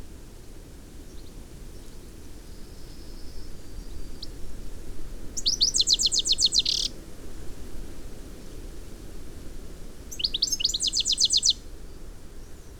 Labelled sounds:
European Goldfinch (Carduelis carduelis)
- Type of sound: song